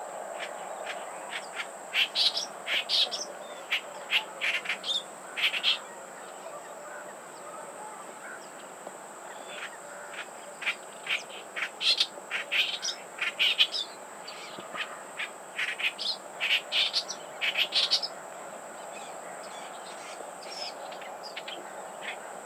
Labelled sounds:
Clamorous Reed Warbler (Acrocephalus stentoreus)
- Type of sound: song